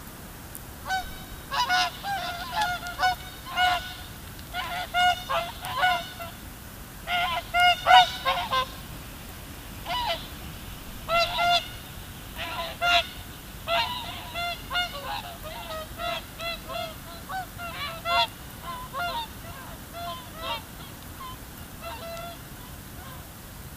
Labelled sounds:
Whooper Swan (Cygnus cygnus)
- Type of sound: call, flight call, nocturnal flight call
- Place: Filey, North Yorkshire, England, United Kingdom
- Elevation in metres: 50
- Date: 2022-11-07 00:00